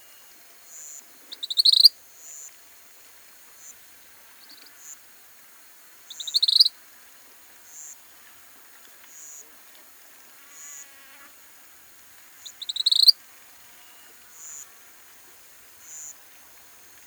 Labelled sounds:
Grey Kingbird (Tyrannus dominicensis)
- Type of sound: call